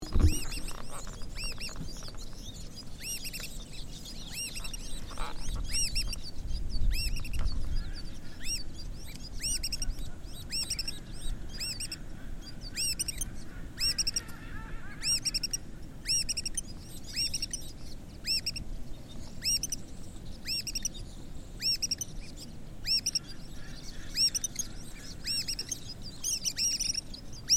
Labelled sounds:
Rock Pratincole (Glareola nuchalis)
- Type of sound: B, begging call, drumming, song
- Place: Mbam et Djerem National Park, Sanaga river, near to the WCS research station for Chimpanzee studies, Cameroon
- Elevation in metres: 700
- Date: 2019-03-04 16:00
- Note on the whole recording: Another colony different to the flock recorded as XC465352. Three adult individuals that I speculate are males were singing and doing short flies near the rock into the river. Recording distance was 2 meters from the boat. The song of this species is described as " fine trilling song uttered during a pretty little nuptial flight with raise wings or at rest" ( Mackworth and Grant, 1970). Interestingly for the reproductive biology of the species, they mentioned that this song is uttered on the breeding season which in western Africa is mainly between March and June ( Mackworth and Grant, 1970) . Basically this was what I saw. My recordings were at March so I can conclude that this vocalization fixed to the typical courtship song of the species as well as recordings XC465353; XC465355; XC465356; XC465357 and probably XC202407 recorded by Étienne Leroy in Ivory Coast although in a different season (November). Bibliography: Mackworth C.W., Grant C.H.B. 1970. Birds of west central and western Africa voume I: African handbook of birds series three. Longman. London and New York